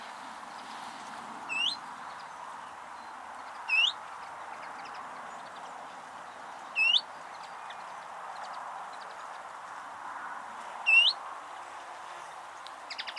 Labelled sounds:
Willow Warbler (Phylloscopus trochilus)
- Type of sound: call
- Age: juvenile
- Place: Arklow, Wicklow, County Wicklow, Ireland
- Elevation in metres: 20
- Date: 2022-07-26 09:30